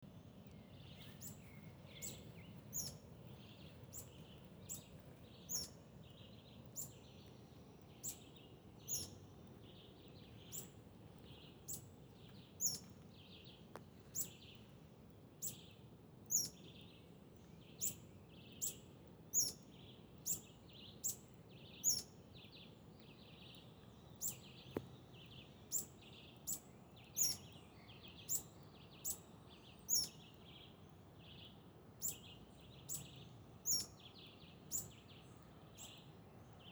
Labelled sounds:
Saw-billed Hermit (Ramphodon naevius)
- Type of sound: song
- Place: Bertioga, São Paulo, Brazil
- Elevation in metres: 10
- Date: 2021-11-08 06:00